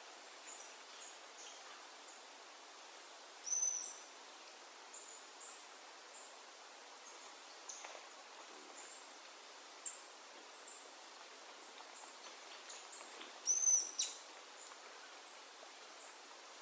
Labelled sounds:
Buff-banded Tyrannulet (Mecocerculus hellmayri)
- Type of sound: call?